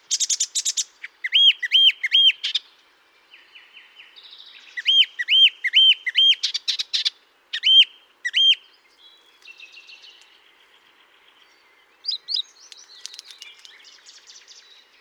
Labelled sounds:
Icterine Warbler (Hippolais icterina)
- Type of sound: song